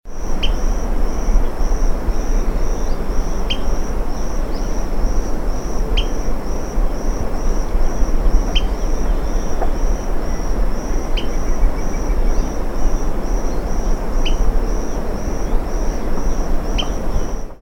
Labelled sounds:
Alder Flycatcher (Empidonax alnorum)
- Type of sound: call
- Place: Above Cirialo, Cusco, Peru
- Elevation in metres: 1000
- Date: 2009-03-12 9:45